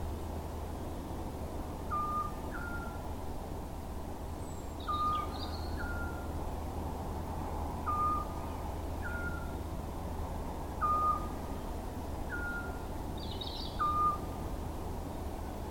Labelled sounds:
Eurasian Scops Owl (Otus scops)
- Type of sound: song